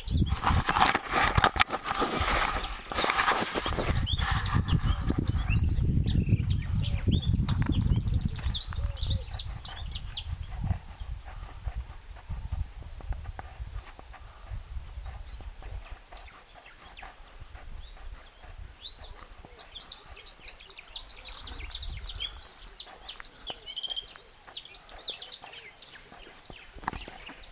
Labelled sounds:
Cape Canary (Serinus canicollis)
- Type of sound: song